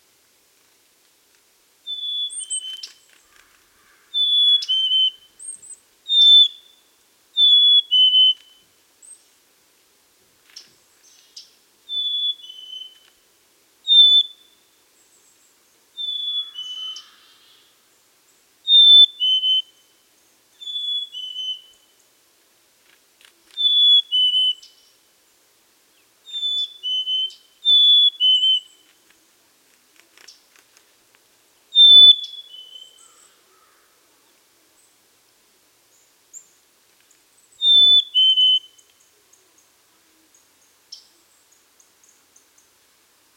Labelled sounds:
Black-capped Chickadee (Poecile atricapillus)